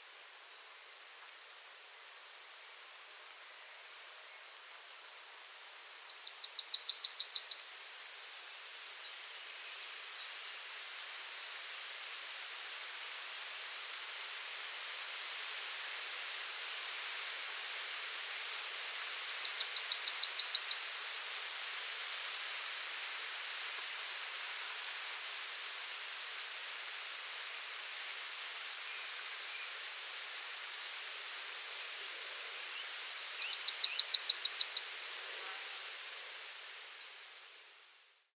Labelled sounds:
Yellowhammer (Emberiza citrinella)
- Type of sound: song